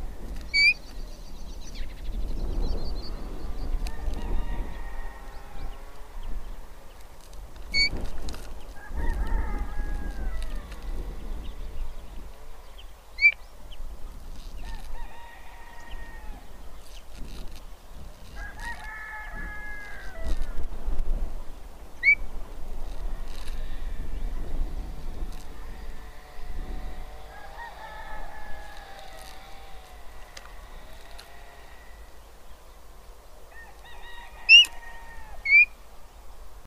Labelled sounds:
Black-winged Kite (Elanus caeruleus)